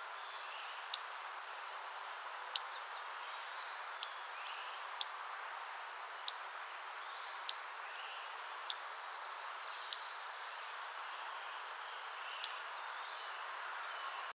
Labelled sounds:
Indigo Bunting (Passerina cyanea)